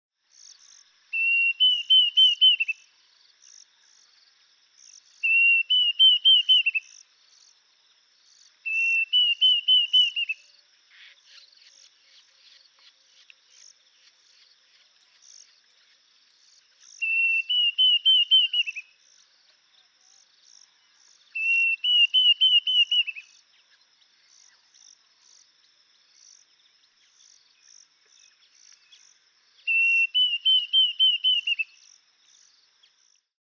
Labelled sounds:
Diederik Cuckoo (Chrysococcyx caprius)
- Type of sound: song
- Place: Kilimanjaro Golf and Wildlife Estate, Usa River, Arusha, Tanzania
- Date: 2019-11-07 17:30